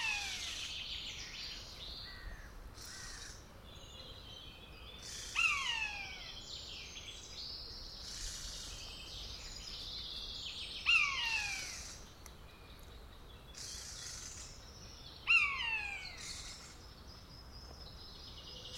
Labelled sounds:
Common Buzzard (Buteo buteo)
- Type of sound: call